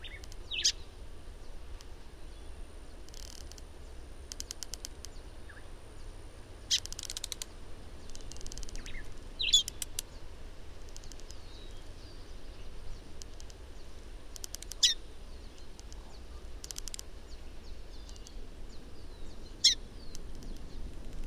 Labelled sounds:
Cinnamon-rumped Seedeater (Sporophila torqueola)
- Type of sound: call, trunk moving with wind
- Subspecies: torqueola
- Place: Cumbres de Aquila, Ver, Mexico
- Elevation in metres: 2500
- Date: 2015-08-02 09:00